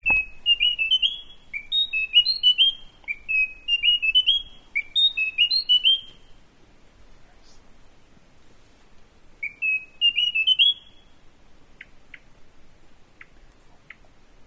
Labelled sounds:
Munchique Wood Wren (Henicorhina negreti)
- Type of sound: call, song
- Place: Reserva Natural Mesenia - Paramillo, Colombia
- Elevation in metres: 2385
- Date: 2013-07-12 11:00
- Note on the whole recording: A couple responding to playback